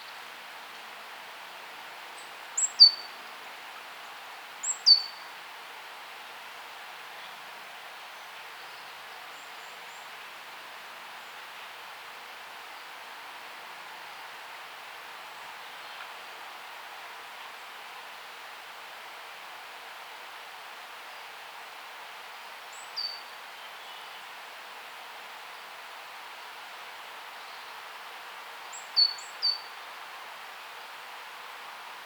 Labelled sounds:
Great Tit (Parus major)
- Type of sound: call